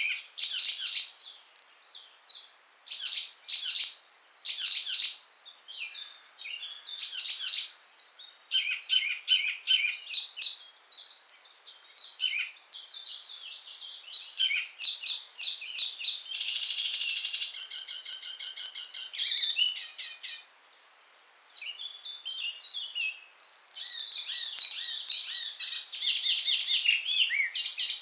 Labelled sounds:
Icterine Warbler (Hippolais icterina)